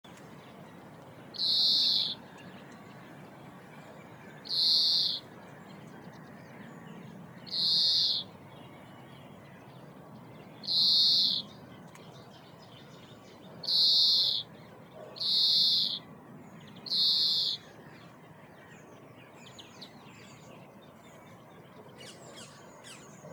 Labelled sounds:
European Greenfinch (Chloris chloris)
- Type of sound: song
- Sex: male
- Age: adult
- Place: WWT London Wetland Centre (near London), Greater London, England, United Kingdom
- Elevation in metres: 0
- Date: 2021-06-11 08:32